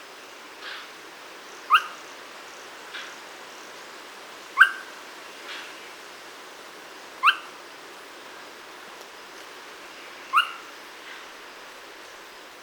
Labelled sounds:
Short-tailed Antthrush (Chamaeza campanisona)
- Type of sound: call